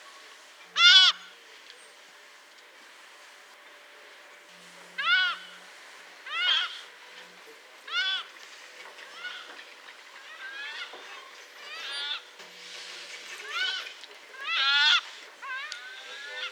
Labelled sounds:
Audouin's Gull (Ichthyaetus audouinii)
- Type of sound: call, flight call
- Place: Cervione, Haute-Corse, Corse, France
- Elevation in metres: 0
- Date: 2019-04-11 08:00